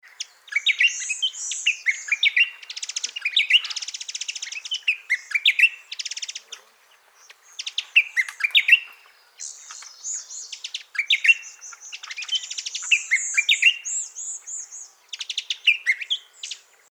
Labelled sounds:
Archbold's Newtonia (Newtonia archboldi)
- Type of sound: song
- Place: Ifaty, Moosa park, Madagascar
- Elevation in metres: 10
- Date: 2019-08-05